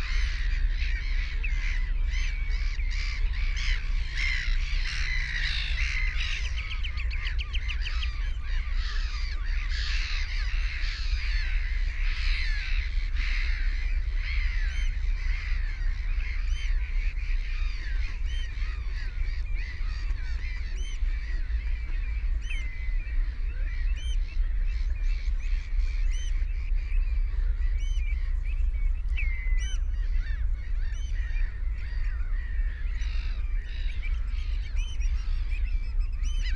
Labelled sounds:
Black-headed Gull (Chroicocephalus ridibundus)